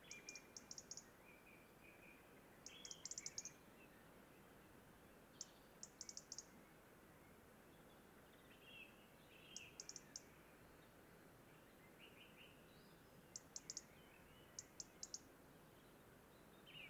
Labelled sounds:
European Robin (Erithacus rubecula)
- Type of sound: call